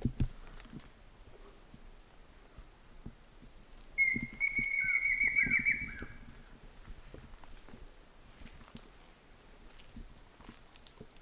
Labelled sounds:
Mayan Antthrush (Formicarius moniliger)
- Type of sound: song